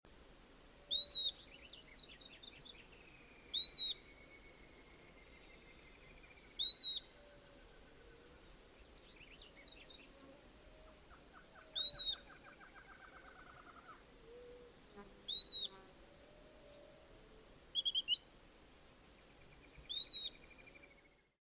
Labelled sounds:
Piratic Flycatcher (Legatus leucophaius)
- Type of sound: song
- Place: Awala-Yalimapo, digue, French Guiana
- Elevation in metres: 2
- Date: 2007-08-30